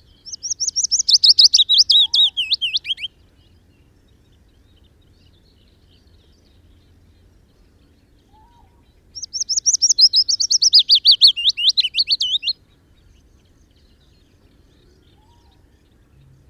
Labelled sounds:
Willow Warbler (Phylloscopus trochilus)
- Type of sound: song